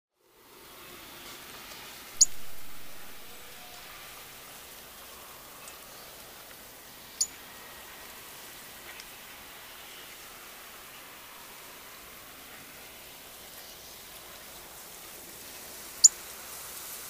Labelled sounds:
Pyrrhuloxia (Cardinalis sinuatus)
- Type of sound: call
- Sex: male
- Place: Lake Balmorhea, Reeves, Texas, United States
- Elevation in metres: 950
- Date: 2018-02-17 10:40